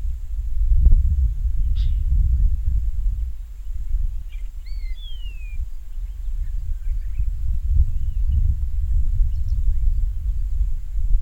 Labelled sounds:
Sooty Chat (Myrmecocichla nigra)